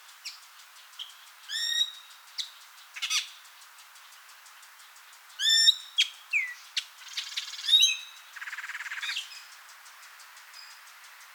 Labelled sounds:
Austral Blackbird (Curaeus curaeus)
- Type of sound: song